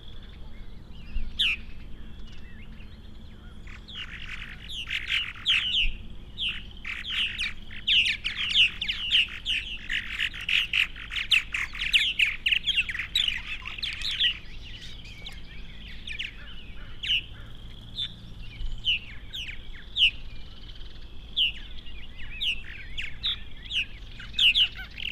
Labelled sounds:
Purple Martin (Progne subis)